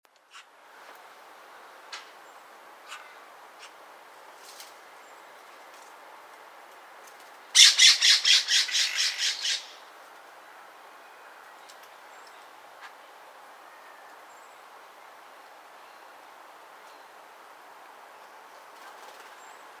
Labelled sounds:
California Scrub Jay (Aphelocoma californica)
- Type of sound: call
- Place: 2310 North Wygant Street, North Portland, Multnomah County, Oregon, United States
- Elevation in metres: 60
- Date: 2019-07-21 09:47